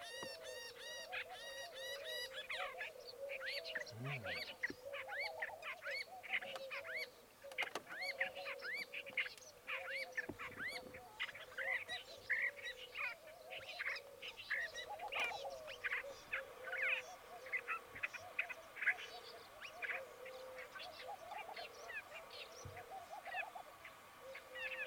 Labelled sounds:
Basra Reed Warbler (Acrocephalus griseldis)
- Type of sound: song